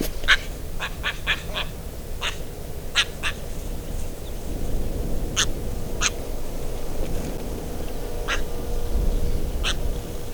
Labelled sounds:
Yellow-crowned Night Heron (Nyctanassa violacea)
- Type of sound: call, flight call
- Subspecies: bancrofti
- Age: adult
- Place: Topolobampo, Ahome, Sinaloa, Mexico
- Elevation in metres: 40
- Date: 2020-06-17 07:00